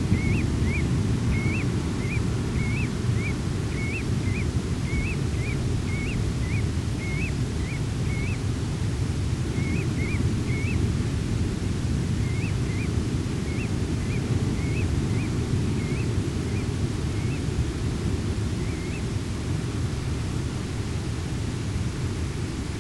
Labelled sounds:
Common Ringed Plover (Charadrius hiaticula)
- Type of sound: nocturnal flight call